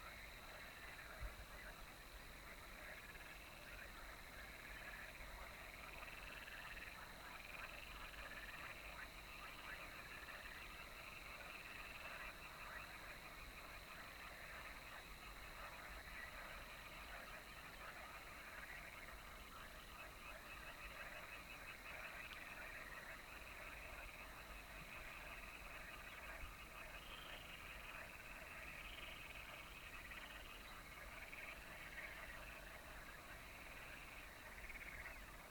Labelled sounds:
Baillon's Crake (Zapornia pusilla)
- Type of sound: song